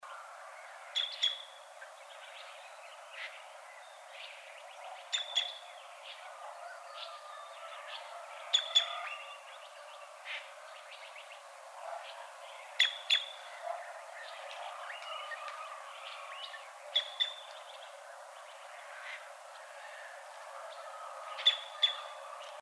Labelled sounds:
Great-tailed Grackle (Quiscalus mexicanus)
- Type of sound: call
- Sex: male
- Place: Mundo de las Columnas, Huichapan, Hidalgo, Mexico
- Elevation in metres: 2100
- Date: 2014-03-19 10:00